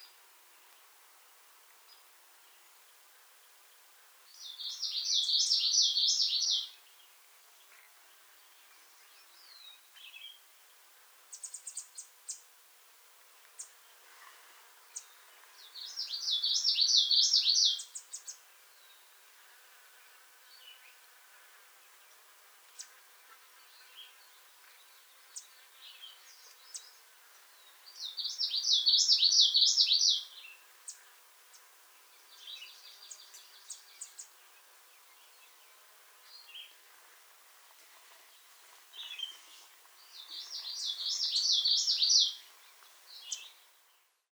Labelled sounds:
Common Yellowthroat (Geothlypis trichas)
- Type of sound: song